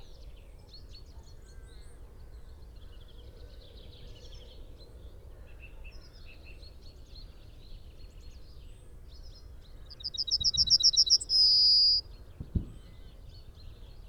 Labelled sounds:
Yellowhammer (Emberiza citrinella)
- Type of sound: song